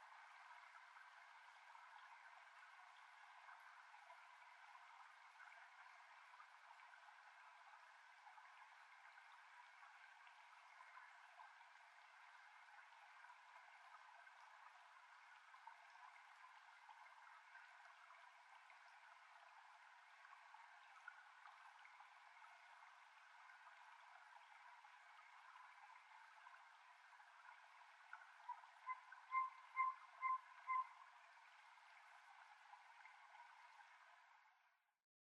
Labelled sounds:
Mountain Pygmy Owl (Glaucidium gnoma)
- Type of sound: song